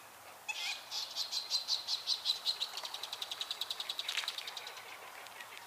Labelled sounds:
Northern Jacana (Jacana spinosa)
- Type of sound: call
- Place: Alamo, Hidalgo County, Texas, United States
- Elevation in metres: 30
- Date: 2015-12-29 08:00